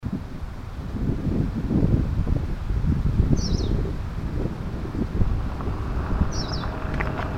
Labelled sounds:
Painted Whitestart (Myioborus pictus)
- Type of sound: call
- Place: Montaña de Izopo, Francisco Morazán, Honduras
- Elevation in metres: 1600
- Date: 2016-02-21 15:30